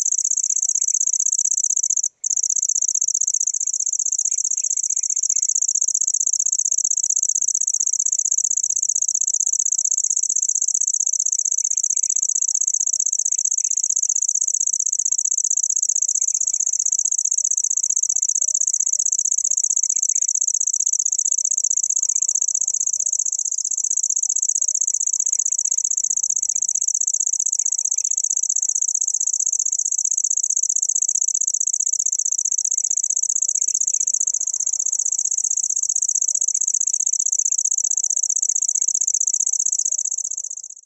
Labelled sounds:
Lanceolated Warbler (Locustella lanceolata)
- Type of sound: song